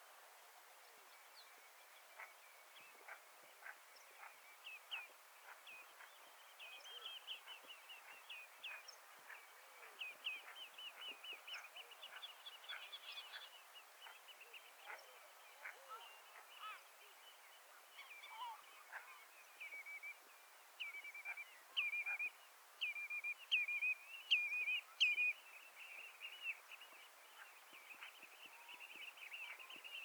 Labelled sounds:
Red-breasted Merganser (Mergus serrator)
- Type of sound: flight call
- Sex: female, male
- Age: adult
- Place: Oosterend Terschelling, Terschelling, Friesland, Netherlands
- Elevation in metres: 0
- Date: 2021-05-15 11:41